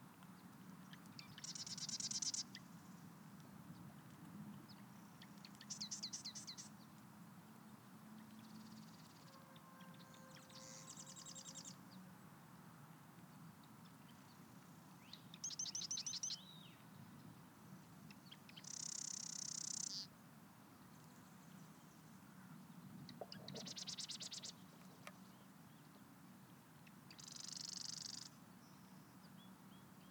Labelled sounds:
Marsh Wren (Cistothorus palustris)
- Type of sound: song
- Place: Arcata, Humboldt County, California, United States
- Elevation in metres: 0
- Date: 2015-03-21 11:57
- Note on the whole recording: This 3 minute recording documents at least 2 counter singing male Marsh Wrens. This recording was made with an iPhone 5s with a Sennheiser shotgun microphone and Røde Rec application. This recording has not been modified or edited